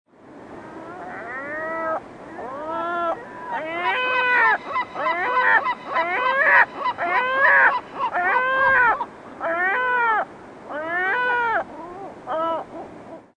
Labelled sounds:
Yellow-legged Gull (Larus michahellis)
- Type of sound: call
- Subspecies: atlantis
- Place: Montaña Clara, Lanzarote, Las Palmas, Canary Islands, Spain
- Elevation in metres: 200
- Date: 2020-02-08 06:00